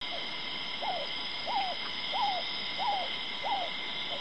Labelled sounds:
Mottled Owl (Strix virgata)
- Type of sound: call
- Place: VENUSTIANO CARRANZA, VERACRUZ, Mexico
- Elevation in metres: 60
- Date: 2010-11-12